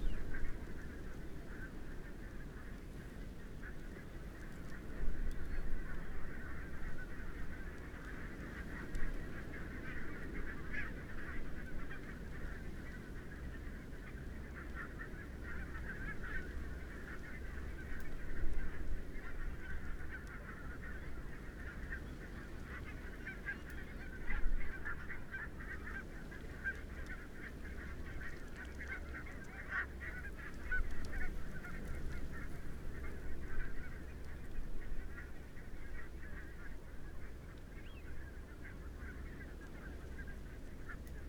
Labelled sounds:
Barnacle Goose (Branta leucopsis)